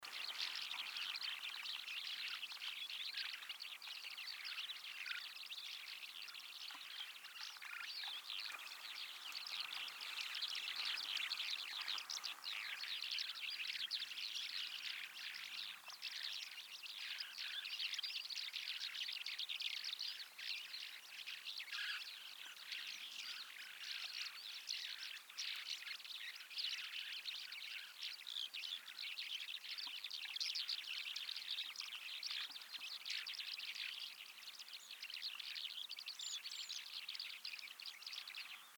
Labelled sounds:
Turkestan Short-toed Lark (Alaudala heinei)
- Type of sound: flight call
- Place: سكاكا, منطقة الجوف NNE of Al Shalbub Sakaka, Saudi Arabia
- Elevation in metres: 700
- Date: 2021-12-10 08:52